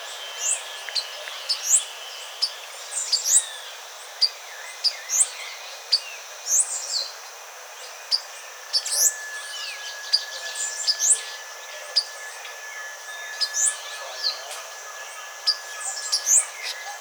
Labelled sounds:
Huallaga Tanager (Ramphocelus melanogaster)
- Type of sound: song
- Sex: male
- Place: Waqanki Lodge, Peru
- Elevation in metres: 1000
- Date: 2023-11-06 11:00